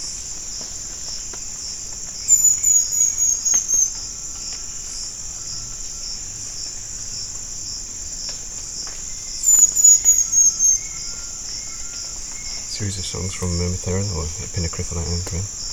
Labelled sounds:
White-eyed Stipplethroat (Epinecrophylla leucophthalma)
- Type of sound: song